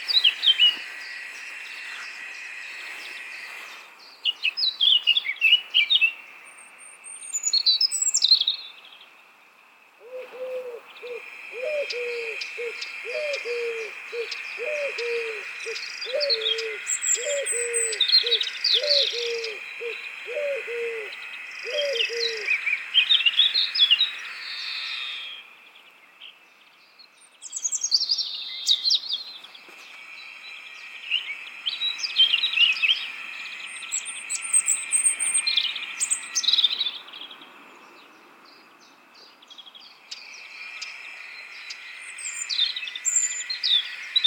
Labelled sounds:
Eurasian Collared Dove (Streptopelia decaocto)
- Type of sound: call